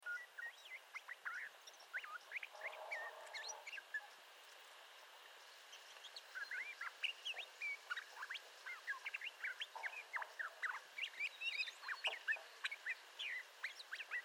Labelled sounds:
Curve-billed Thrasher (Toxostoma curvirostre)
- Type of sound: whisper song
- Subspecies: celsum
- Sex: male
- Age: adult
- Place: Portal, Arizona, United States
- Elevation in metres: 1400
- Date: 2020-11-16 09:55
- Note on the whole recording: nearly continuous whisper song from a bird a half meter up in a small cholla; very quiet, from only about 3 m away, and hard for me to hear even then, probably inaudible at twice that distance; second time in the last month I have encountered this type of singing; some unfortunate construction noise in the background; interval shortened at 5:18 by 25 seconds to remove partial annotation, after which it dropped to the ground and was at time poking at the ground and the cactus trunk, its bill not opening while singing, but the throat visibly moving